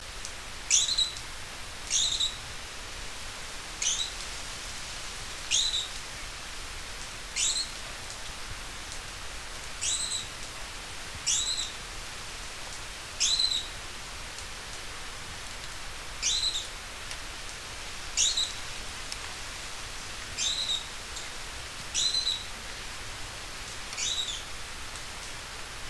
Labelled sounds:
Serra do Mar Tyrannulet (Phylloscartes difficilis)
- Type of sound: call
- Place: Serra da Graciosa, Paraná, Brazil
- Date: 2004-08-08 08:30